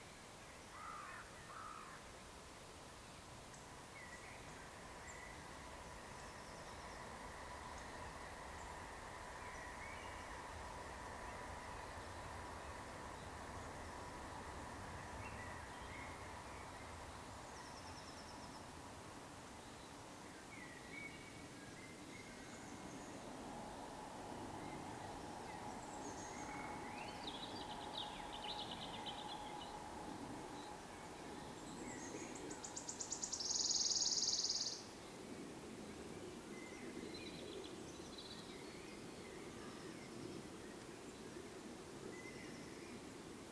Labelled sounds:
Wood Warbler (Phylloscopus sibilatrix)
- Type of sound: song